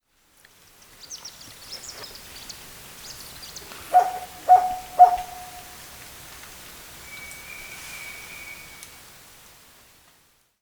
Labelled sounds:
Sungrebe (Heliornis fulica)
- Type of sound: song
- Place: Crique Trois-Rois, French Guiana
- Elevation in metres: 10
- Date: 2020-06-24 09:00